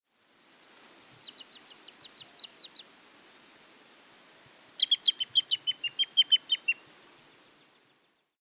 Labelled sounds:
Long-winged Harrier (Circus buffoni)
- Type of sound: alarm call
- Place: Awala-Yalimapo, digue, French Guiana
- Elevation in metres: 2